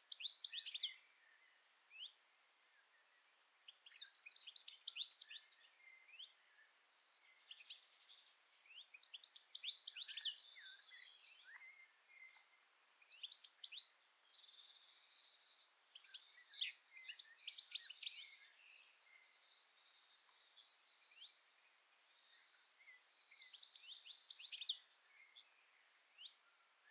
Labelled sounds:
European Goldfinch (Carduelis carduelis)
- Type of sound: song